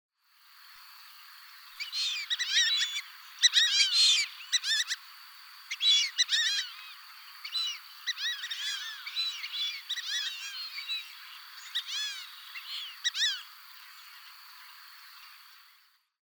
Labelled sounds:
Fulvous Whistling Duck (Dendrocygna bicolor)
- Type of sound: call
- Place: Santa Ana National Wildlife Refuge, Texas, United States
- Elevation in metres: 30
- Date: 2012-04-12 10:20